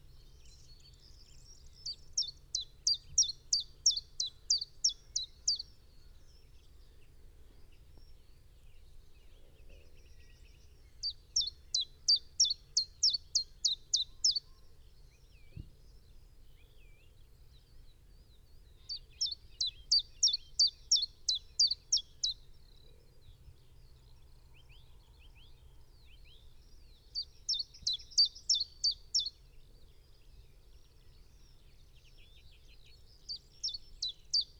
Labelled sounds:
Common Chiffchaff (Phylloscopus collybita)
- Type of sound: song